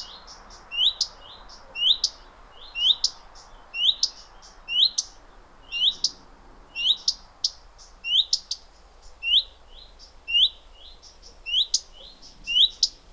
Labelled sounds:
Common Redstart (Phoenicurus phoenicurus)
- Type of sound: alarm call